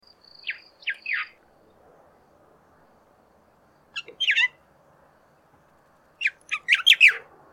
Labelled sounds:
White-browed Sparrow-Weaver (Plocepasser mahali)
- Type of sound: call
- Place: Sionbergh Accommodation(Heidelberg), Sedibeng, Gauteng, South Africa
- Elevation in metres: 1500
- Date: 2018-12-23 16:57